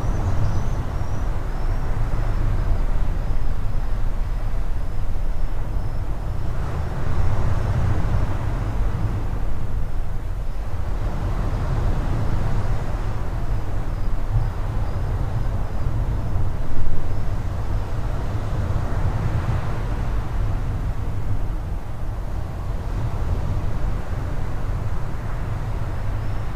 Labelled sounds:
White-rumped Swift (Apus caffer)